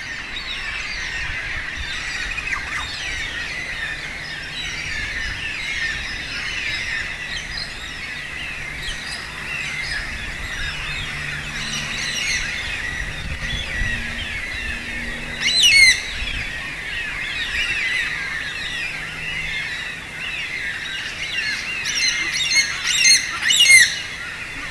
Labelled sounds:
Carnaby's Black Cockatoo (Zanda latirostris)
- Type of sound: call